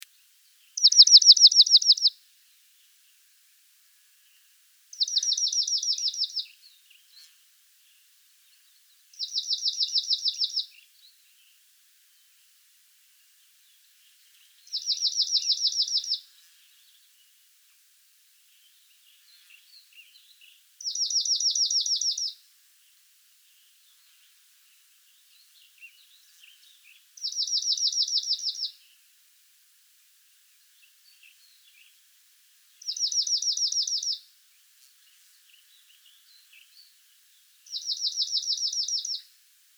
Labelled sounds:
Dark-eyed Junco (Junco hyemalis)
- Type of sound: song
- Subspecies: dorsalis
- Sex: male
- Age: adult
- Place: Blue Lookout Road, White Mountains, Greenlee County, Arizona, United States
- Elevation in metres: 2800
- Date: 2020-05-27 16:51
- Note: singing from 7 m up on a broken off, dead tree in a burn zone, an exposed perch